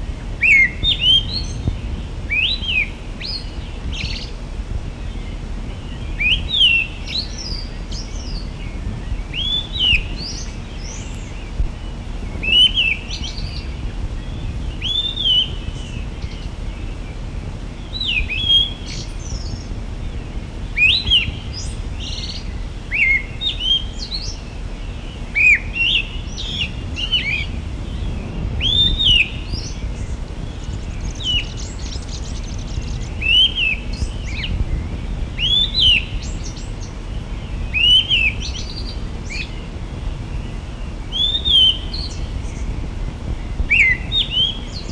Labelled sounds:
Great Thrush (Turdus fuscater)
- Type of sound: song